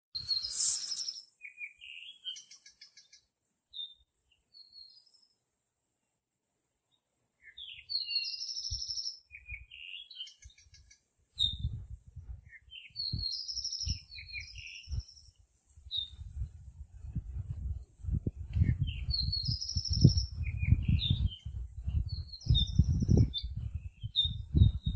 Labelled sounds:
Apapane (Himatione sanguinea)
- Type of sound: song
- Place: Alaka'i Wilderness Preserve, Halepa'akai Stream, Kauai, Hawaii, United States
- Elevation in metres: 1300
- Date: 2015-03-16 10:30